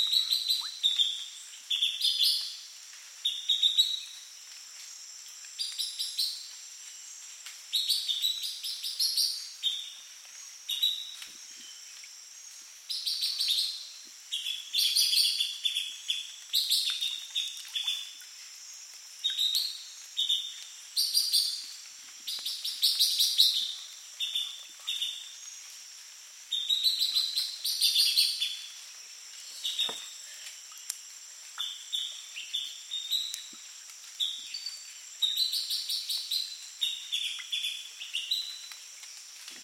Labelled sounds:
Chestnut-rumped Woodcreeper (Xiphorhynchus pardalotus)
- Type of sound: call